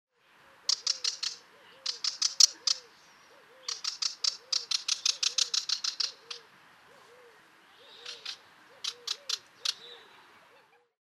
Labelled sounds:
Masked Shrike (Lanius nubicus)
- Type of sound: call
- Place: Simbo resort, Lake Langano, Ethiopia
- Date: 2015-12-08 17:00